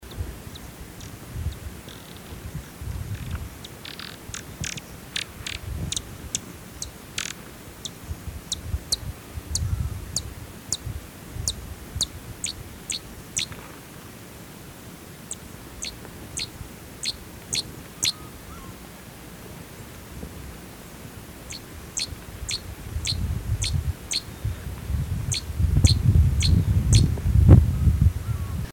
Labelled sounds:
Sparkling Violetear (Colibri coruscans)
- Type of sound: song
- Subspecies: coruscans
- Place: Loja: Celica mts.: w-slope between Celica and Guachanamá, Ecuador
- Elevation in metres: 2450
- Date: 1991-04-11 17:38